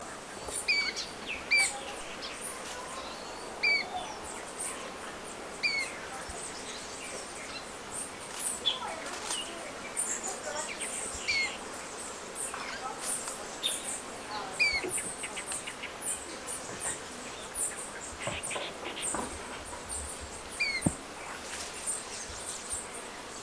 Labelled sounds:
Tumbes Tyrant (Tumbezia salvini)
- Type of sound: call
- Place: Chaparri EcoLodge, near Chongoyape, Lambayeque, Peru
- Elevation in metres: 440
- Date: 2016-07-11 13:00
- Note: A series of single (usual) and double note (less usual in my experience) calls given from a single perch between feeding sallies